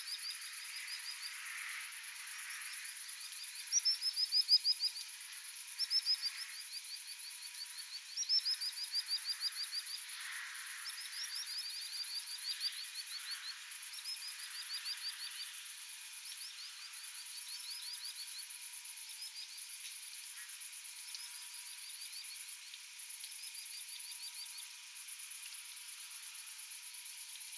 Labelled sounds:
Common Sandpiper (Actitis hypoleucos)
- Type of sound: nocturnal flight call